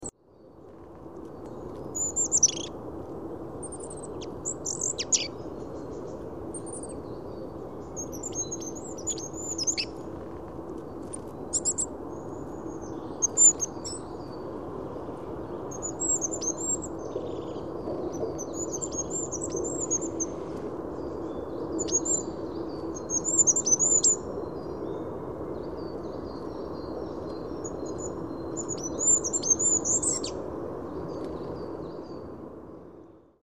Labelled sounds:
Goldcrest (Regulus regulus)
- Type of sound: song, subsong
- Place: Viernheimer Heide, Germany
- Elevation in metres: 102
- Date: 2012-03-10 09:54
- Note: Same bird as XC96988. Subsong/Song of a male bird foraging and moving through a cluster of young pines. Continuous stream of high pitched and squeezed notes also with imitations. Bird seen. Recording equipment: Telinga Pro 7 Stereo Dat Mic, Sound devices 702